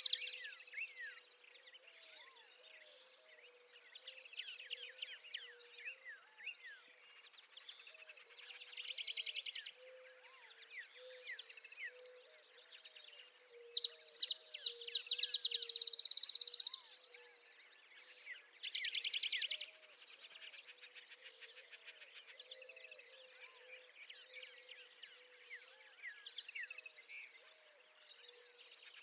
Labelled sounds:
Botteri's Sparrow (Peucaea botterii)
- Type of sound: song